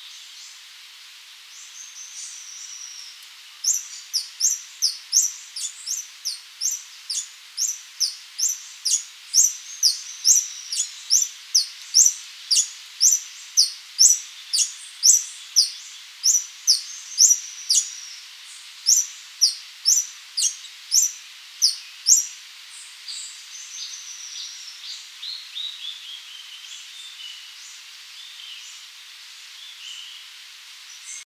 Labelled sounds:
Scale-throated Hermit (Phaethornis eurynome)
- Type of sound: song